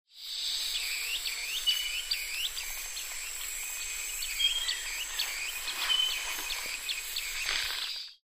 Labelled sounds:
Blue-moustached Bee-eater (Merops mentalis)
- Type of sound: call
- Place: Ankasa NR, Ghana
- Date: 2022-03-25 11:00